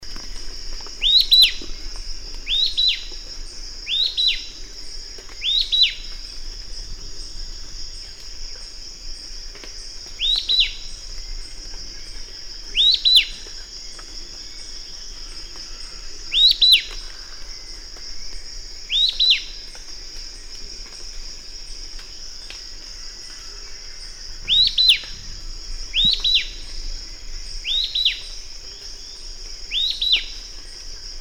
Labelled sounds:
Dot-backed Antbird (Hylophylax punctulatus)
- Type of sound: song
- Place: Cristalino Jungle Lodge, MT, Brazil
- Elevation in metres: 260
- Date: 2003-11-30 05:24
- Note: seasonally flooded forest - in bushes overhanging river